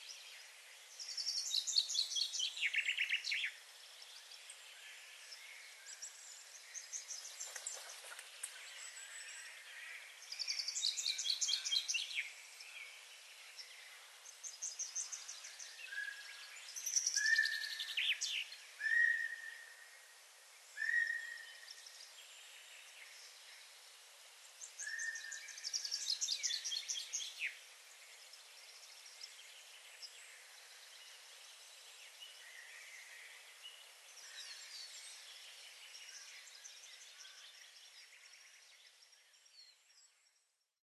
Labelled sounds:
Greater Spotted Eagle (Clanga clanga)
- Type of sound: call